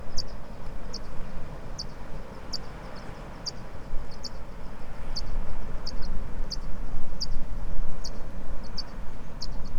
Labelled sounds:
European Rock Pipit (Anthus petrosus)
- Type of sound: alarm call
- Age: adult
- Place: Isle of Anglesey, Wales, United Kingdom
- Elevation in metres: 0
- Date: 2022-06-20 13:42